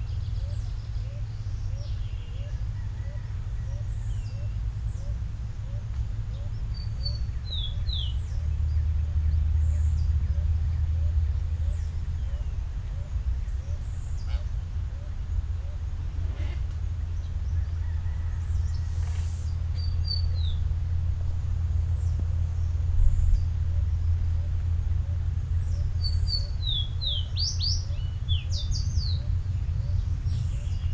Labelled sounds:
Ruddy-breasted Seedeater (Sporophila minuta)
- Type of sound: song